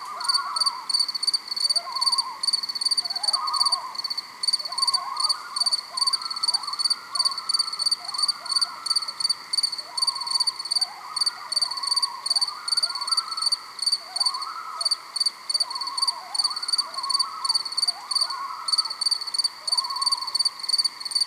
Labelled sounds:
Common Loon (Gavia immer)
- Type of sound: song